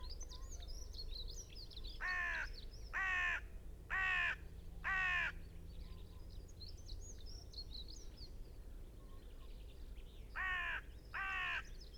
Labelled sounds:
Carrion Crow (Corvus corone)
- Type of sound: alarm call, call, flight call
- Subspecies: corone
- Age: adult
- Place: Ryedale Ditrict, (near Helperthorpe), North Yorkshire, England, United Kingdom
- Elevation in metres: 80
- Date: 2021-04-20 07:18
- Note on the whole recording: Crow call ... dpa 4060s in parabolic to MixPre3 ... not edited ... back ground noise